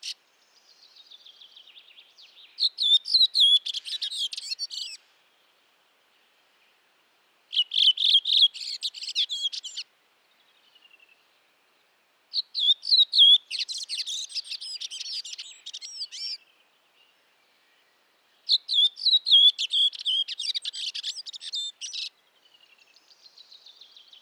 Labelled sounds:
Redwing (Turdus iliacus)
- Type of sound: song